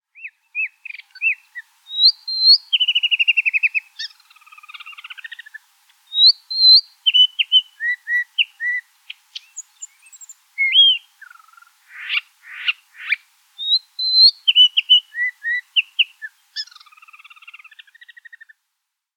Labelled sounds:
Chestnut-vented Warbler (Curruca subcoerulea)
- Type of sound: song
- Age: adult
- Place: City of Matlosana (near Hartbeesfontein), Southern DC, North West, South Africa
- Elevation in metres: 1500
- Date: 2021-08-22 09:00
- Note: Bird mimicking many others from thorn tree